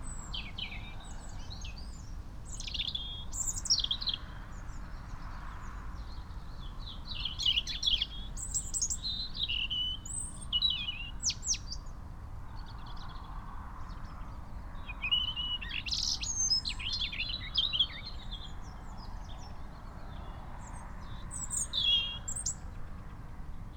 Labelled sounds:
European Robin (Erithacus rubecula)
- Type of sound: song